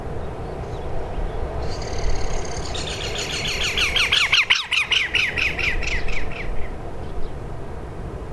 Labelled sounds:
Great Spotted Cuckoo (Clamator glandarius)
- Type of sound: call
- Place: Agios Philon, Dipkarpaz, Cyprus
- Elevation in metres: 10
- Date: 2012-04-19